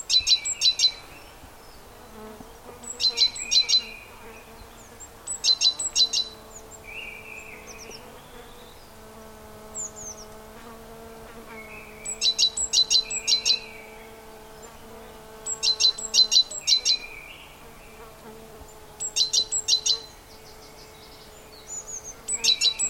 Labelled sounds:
Great Tit (Parus major)
- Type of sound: song